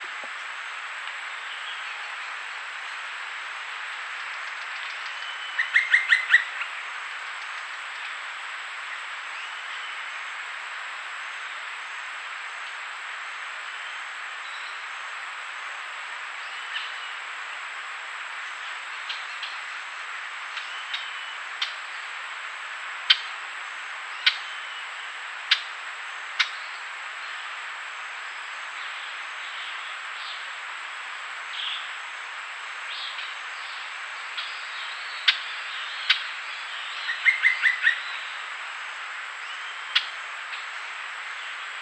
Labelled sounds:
Spot-breasted Woodpecker (Colaptes punctigula)
- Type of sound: song
- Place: La Poudrière, Cayenne, French Guiana
- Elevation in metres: 0
- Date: 2018-03-24 13:30